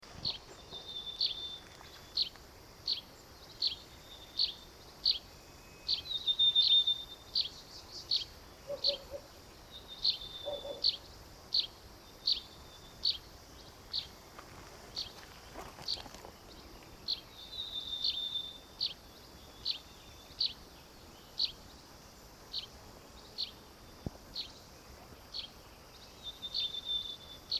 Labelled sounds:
Black-throated Prinia (Prinia atrogularis)
- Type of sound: call
- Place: Yuksom, West Sikkim, Sikkim, India
- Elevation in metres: 1600
- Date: 2016-05-11 09:34